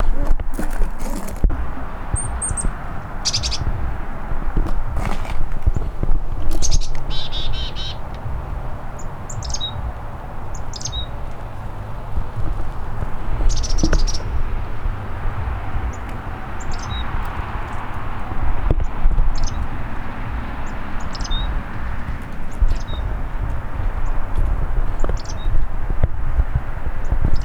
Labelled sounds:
Black-capped Chickadee (Poecile atricapillus)
- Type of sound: Some wind, call, song, traffic and helicopter noise
- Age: adult
- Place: Jackson Hole & Greater Yellowstone Visitor Center (near Jackson), Teton County, Wyoming, United States
- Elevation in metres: 1900
- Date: 2021-11-25 02:00
- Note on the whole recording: Single adult Black-capped Chickadee foraging in small shrubs near boardwalk behind Visitor Center. Although it was moving actively during the entire 7 minute recording, it never went out of range. Sometimes was quiet while eating. No other chickadees or other species of birds in these bushes. A few Barrow's Goldeneyes and Common Mergansers swimming nearby, but they were silent. Flat Creek mostly iced over, just a small area of open water